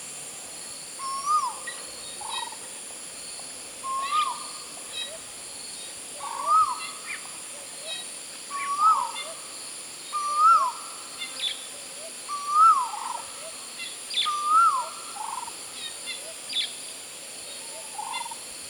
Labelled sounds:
Asian Koel (Eudynamys scolopaceus)
- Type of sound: song
- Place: Baan Maka Nature Resort, Thailand
- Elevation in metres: 110
- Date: 2014-03-15 18:15
- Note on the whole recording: One male in large, isolated tree at the resort